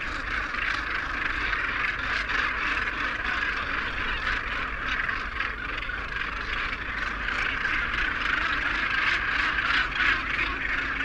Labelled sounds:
Northern Gannet (Morus bassanus)